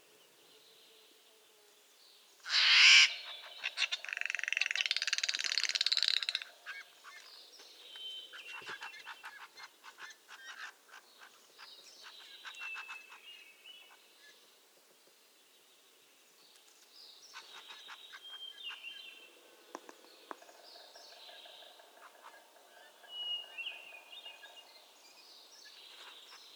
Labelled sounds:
Steller's Jay (Cyanocitta stelleri)
- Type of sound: call